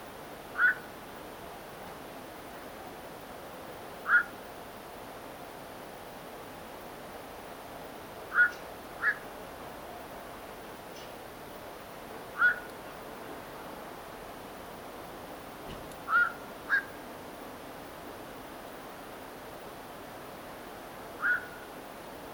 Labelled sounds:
Black-crowned Night Heron (Nycticorax nycticorax)
- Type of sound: flight call, nocturnal flight call
- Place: Rochefort, Charente-Maritime, Nouvelle-Aquitaine, France
- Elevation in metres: 0
- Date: 2018-09-10 22:00
- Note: Nocturnal Migration, NFC